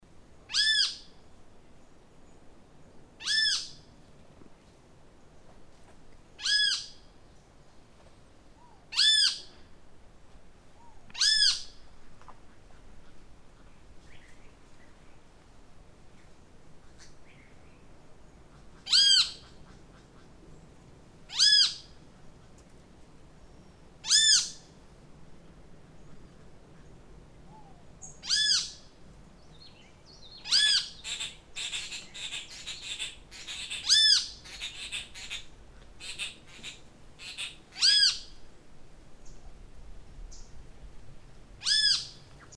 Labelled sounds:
Great Kiskadee (Pitangus sulphuratus)
- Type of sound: call
- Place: SE of Sayulita Nayarit Mexico, Mexico
- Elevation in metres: 40
- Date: 2008-12-14
- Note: Bird perched in tree ~3m away